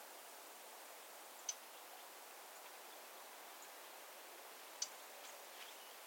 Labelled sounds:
Blyth's Reed Warbler (Acrocephalus dumetorum)
- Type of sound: call
- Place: Cabo Peñas (near Viodo), Asturias, Principado de Asturias, Spain
- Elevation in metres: 100
- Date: 2020-10-15 16:30
- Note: first record of Blyth´s Reed Warbler in the field in Spain. Well photographed too